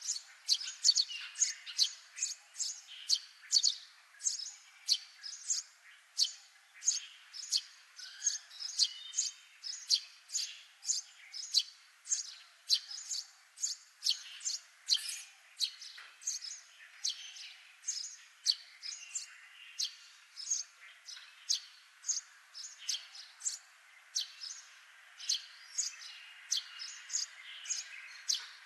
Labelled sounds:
Eurasian Tree Sparrow (Passer montanus)